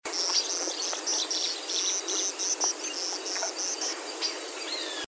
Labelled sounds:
Neotropical Palm Swift (Tachornis squamata)
- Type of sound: call
- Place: Sacha Lodge, Sucumbios, Ecuador
- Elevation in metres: 250
- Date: 2009-02-27 06:20
- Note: Natural calls from high-flying birds over the cocha